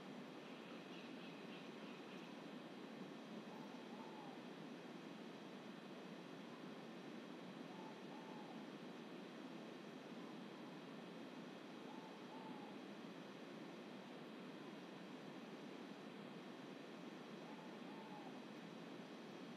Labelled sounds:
Ivory-breasted Pitta (Pitta maxima)
- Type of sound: song